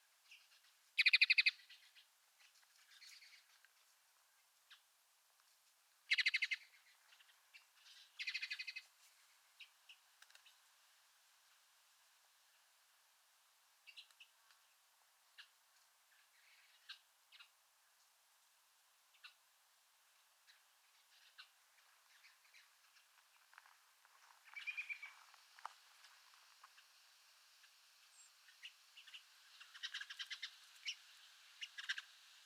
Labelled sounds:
Western Bluebird (Sialia mexicana)
- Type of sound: call